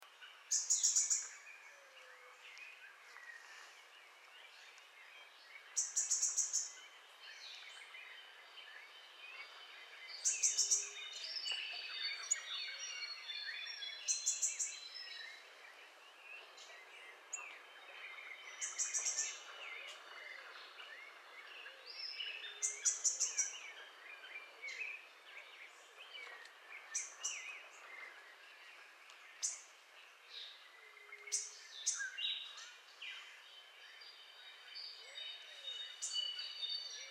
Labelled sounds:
Red-headed Tanager (Piranga erythrocephala)
- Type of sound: call
- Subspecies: candida
- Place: Reserva Ecológica Sierra de San Juan--La Noria, Nayarit, Mexico
- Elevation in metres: 1300
- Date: 2019-04-26 10:22
- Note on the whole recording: seen in the area of calls, but not seen making them